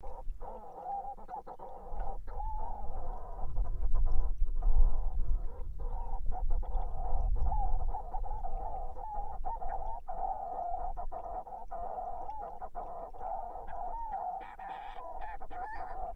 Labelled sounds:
Antarctic Prion (Pachyptila desolata)
- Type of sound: call, song
- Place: Prion Island, United Kingdom
- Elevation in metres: 20
- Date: 2016-10-31 11:30
- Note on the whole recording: No modifications to the recording.90% certainty on the ID, calling from burrows in tussock in daylight, a few meters below the top platform of the boardwalk